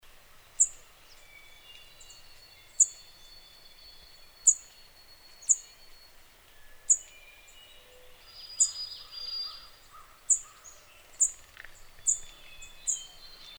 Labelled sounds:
White-throated Sparrow (Zonotrichia albicollis)
- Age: juvenile
- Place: Seawall, ME, United States
- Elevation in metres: 0
- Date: 2014-07-11 07:00